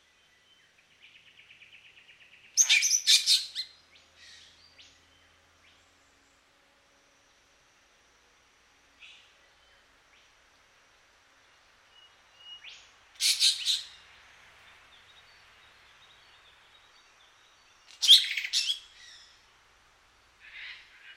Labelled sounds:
Tooth-billed Bowerbird (Scenopoeetes dentirostris)
- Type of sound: song